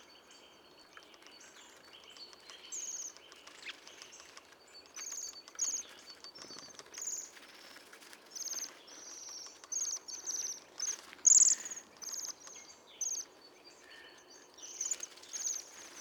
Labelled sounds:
Bohemian Waxwing (Bombycilla garrulus)
- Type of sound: call